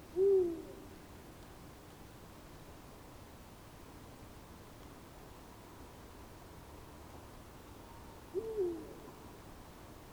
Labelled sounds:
Eurasian Eagle-Owl (Bubo bubo)
- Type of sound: song